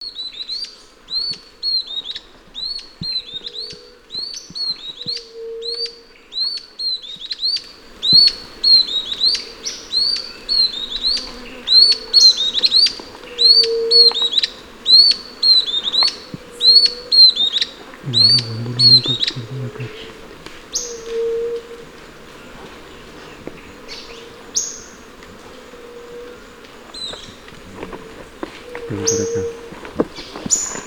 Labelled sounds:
Brown-capped Tyrannulet (Ornithion brunneicapillus)
- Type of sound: song
- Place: Rincon Mosquito, Mingueo, Dibulla, La Guajira, Colombia
- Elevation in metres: 60
- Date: 2015-12-09 09:30
- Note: Fragmento de bosque seco. Al hacer playback se acerco a aproximadamente 3 metros posado en un arbol a 2 m de altura. Sobrevolaba al redeor nuestro de un arbol a otro